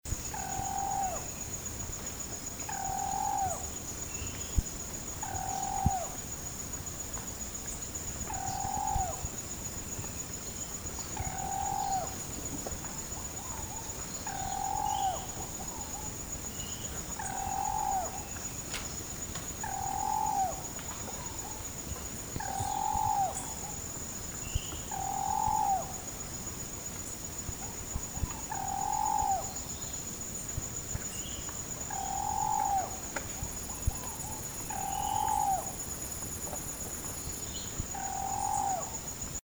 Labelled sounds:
Dusky Pigeon (Patagioenas goodsoni)
- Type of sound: call
- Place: 9.5km NW Pedro Vicente Maldonado, Pichincha, Ecuador
- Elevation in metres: 410
- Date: 1997-07-13 08:10
- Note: Response to playback. agressive growls of bird perched on palm frond